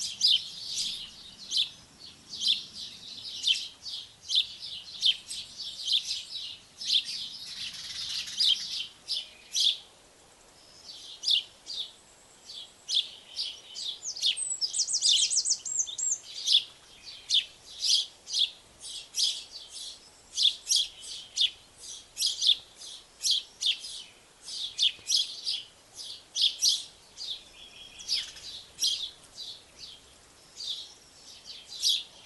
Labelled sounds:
House Sparrow (Passer domesticus)